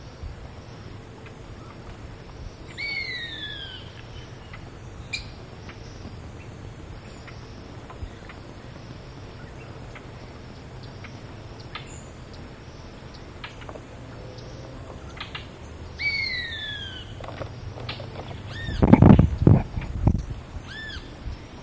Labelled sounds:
Grey Hawk (Buteo plagiatus)
- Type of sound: call
- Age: juvenile
- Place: Camino Singayta, San Blas, Nayarit, Mexico
- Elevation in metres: 10
- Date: 2005-12-21 9:45